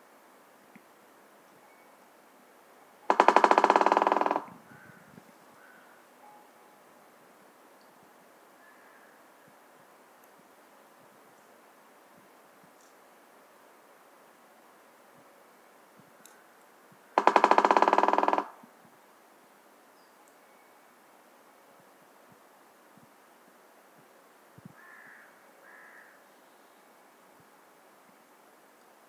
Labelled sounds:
White-backed Woodpecker (Dendrocopos leucotos)
- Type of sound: drumming